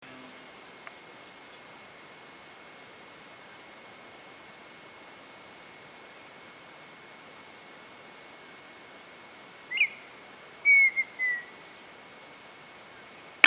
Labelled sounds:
Red-winged Tinamou (Rhynchotus rufescens)
- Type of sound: song
- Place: Porto Estrela, Mato Grosso, Brazil
- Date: 2017-08-28 06:30